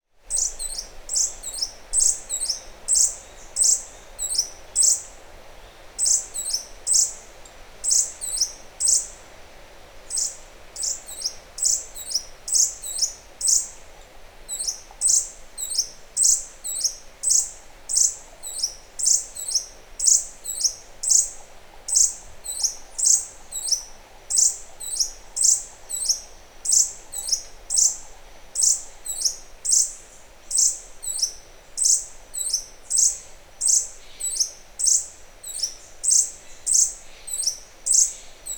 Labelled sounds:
Great-billed Hermit (Phaethornis malaris)
- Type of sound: song
- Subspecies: margarettae
- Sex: male
- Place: Uruçuca, Bahia, Brazil
- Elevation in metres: 150
- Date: 2022-10-16 11:45